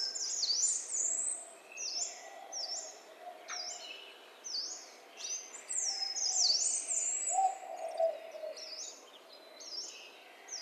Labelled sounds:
Yellow-browed Warbler (Phylloscopus inornatus)